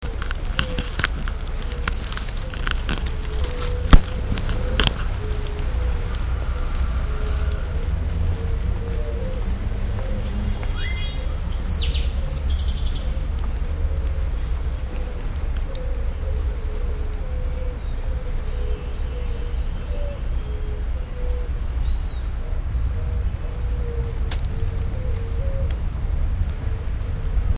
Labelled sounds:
Bananaquit (Coereba flaveola)
- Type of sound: song
- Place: Lima, grounds of Museo de Historia Natural, Peru
- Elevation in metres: 100